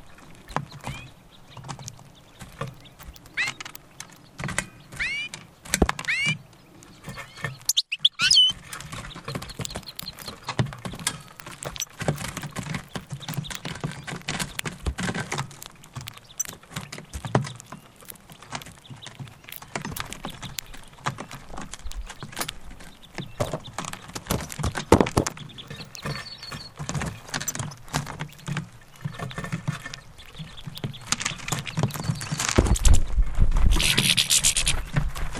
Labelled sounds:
European Goldfinch (Carduelis carduelis)